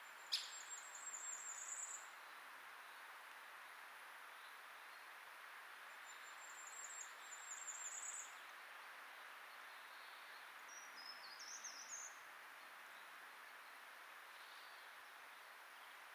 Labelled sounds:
Common Firecrest (Regulus ignicapilla)
- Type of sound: song